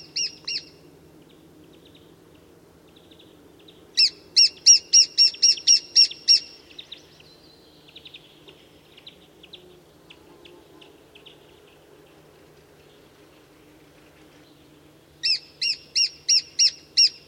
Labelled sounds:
Lesser Spotted Woodpecker (Dryobates minor)